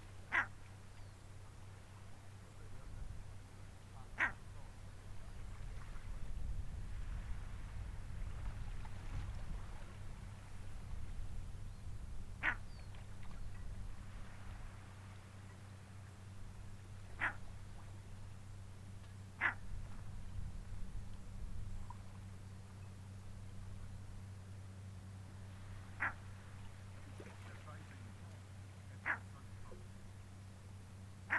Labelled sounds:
Red-breasted Merganser (Mergus serrator)
- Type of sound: alarm call